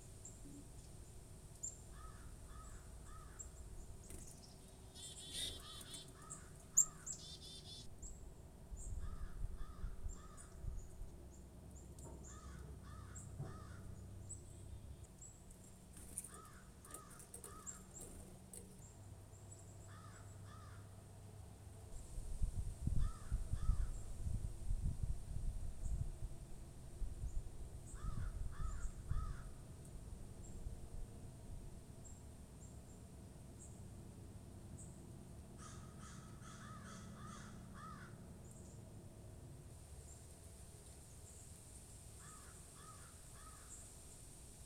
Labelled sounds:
American Crow (Corvus brachyrhynchos)